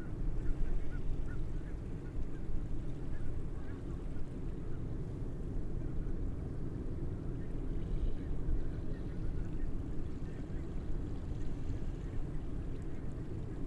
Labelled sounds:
Pink-footed Goose (Anser brachyrhynchus)